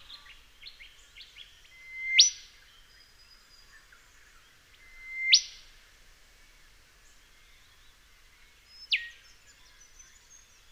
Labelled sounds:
Rufous Whistler (Pachycephala rufiventris)
- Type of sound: song